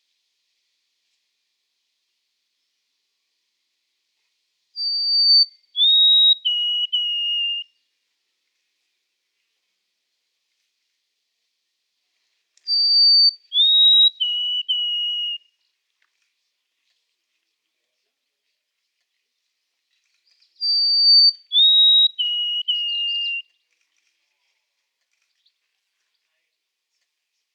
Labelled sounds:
White-throated Sparrow (Zonotrichia albicollis)
- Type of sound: song